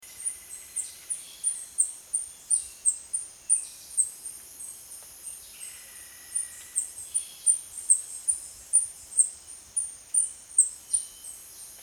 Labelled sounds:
Tooth-billed Hummingbird (Androdon aequatorialis)
- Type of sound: song
- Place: Playa de Oro, Esmeraldas, Ecuador
- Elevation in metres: 400
- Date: 2010-10-08 08:30
- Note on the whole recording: song from three lekking birds